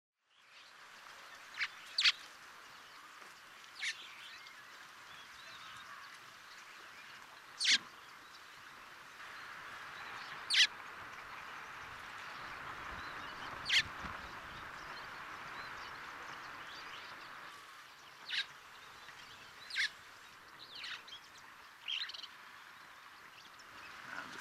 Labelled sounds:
Swahili Sparrow (Passer suahelicus)
- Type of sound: call
- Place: Eluanata dam, Monduli, Tanzania
- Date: 2019-10-29 17:30